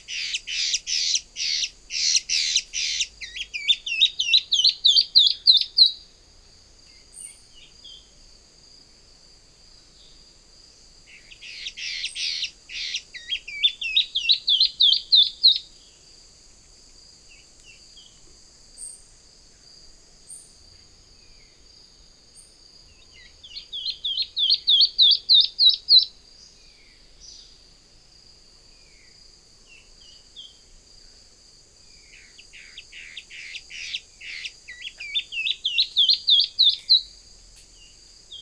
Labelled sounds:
Long-winged Antwren (Myrmotherula longipennis)
- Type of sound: song